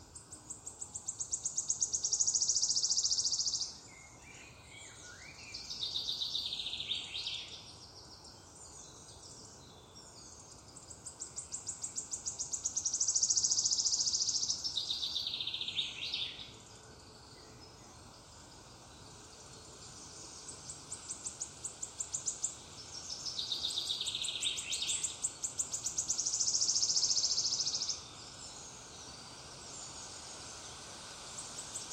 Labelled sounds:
Wood Warbler (Phylloscopus sibilatrix)
- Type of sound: song